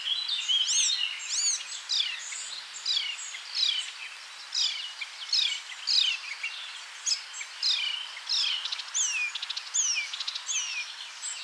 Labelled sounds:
Icterine Warbler (Hippolais icterina)